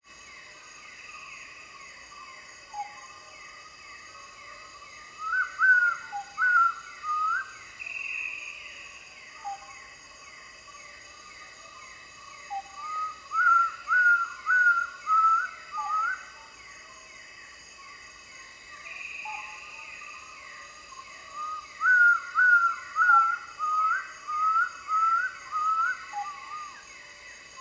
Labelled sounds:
Oriental Bay Owl (Phodilus badius)
- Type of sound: song
- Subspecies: badius
- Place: Tawau Hills Park HQ, Sabah, Malaysia
- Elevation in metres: 280
- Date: 2019-09-04 20:30